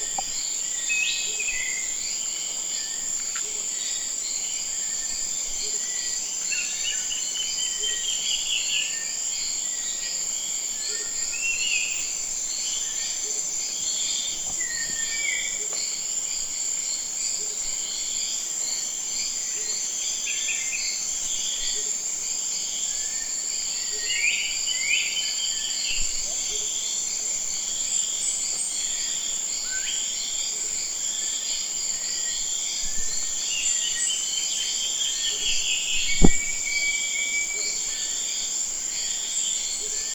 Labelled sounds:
Lawrence's Thrush (Turdus lawrencii)
- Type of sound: mimics